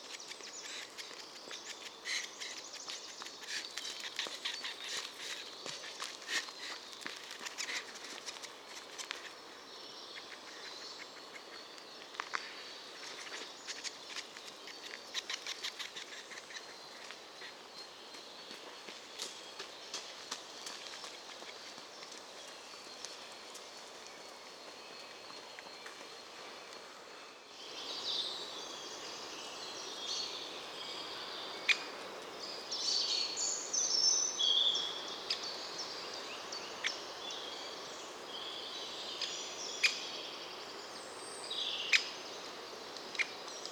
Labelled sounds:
Great Spotted Woodpecker (Dendrocopos major)